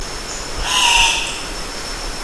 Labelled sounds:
Andean Cock-of-the-rock (Rupicola peruvianus)
- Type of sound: call
- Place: Milpe, Pichincha, Ecuador
- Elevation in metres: 1000
- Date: 2012-03-15
- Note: Only called once